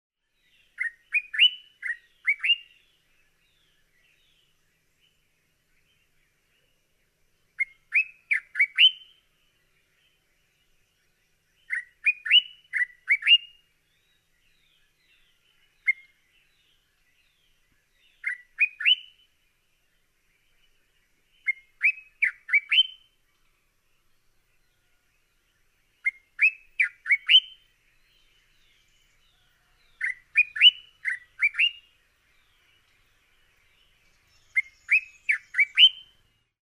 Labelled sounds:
Common Bulbul (Pycnonotus barbatus)
- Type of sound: song
- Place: Entebbe, Uganda
- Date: 2022-06-12 06:00